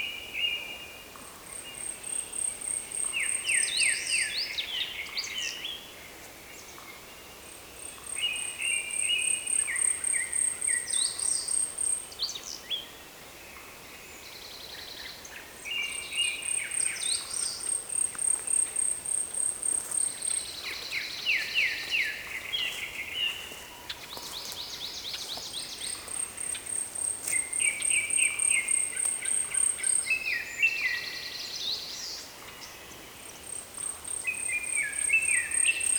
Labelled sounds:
Asian Stubtail (Urosphena squameiceps)
- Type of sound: song